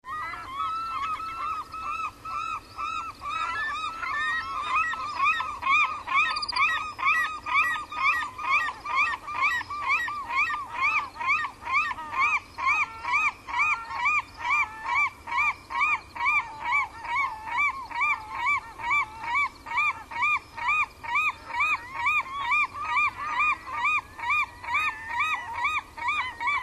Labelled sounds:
Glaucous-winged Gull (Larus glaucescens)
- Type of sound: call
- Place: Witty's Lagoon, Metchosin, Vancouver Island, BC, Canada
- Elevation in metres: 10
- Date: 2011-09-10 08:30